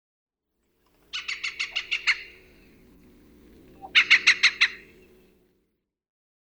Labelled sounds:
European Green Woodpecker (Picus viridis)
- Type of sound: call
- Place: Rotlia Stange, County of Hedmark, Norway
- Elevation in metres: 150
- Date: 2013-10-15 13:30